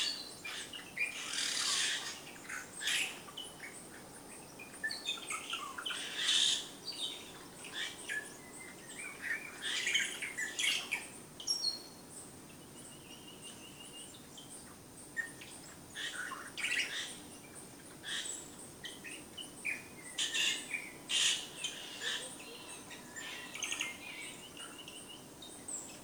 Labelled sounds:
Hair-crested Drongo (Dicrurus hottentottus)
- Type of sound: song